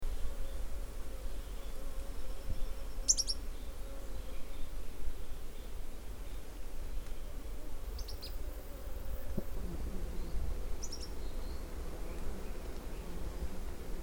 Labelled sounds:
Bay-ringed Tyrannulet (Phylloscartes sylviolus)
- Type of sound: song
- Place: Forestal Belga (Cruce Caballero), San Pedro, Misiones, Argentina
- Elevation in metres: 420
- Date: 2019-10-21 10:00